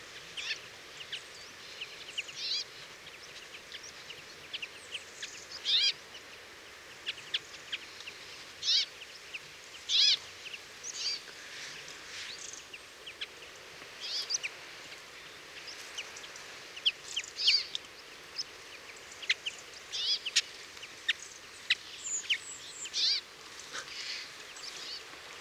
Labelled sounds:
Brambling (Fringilla montifringilla)
- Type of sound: aberrant, call, flight call, bird in migration, short call like trumpeter finch
- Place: Carolles, Manche, Normandie, France
- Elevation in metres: 40
- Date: 2021-10-25 09:00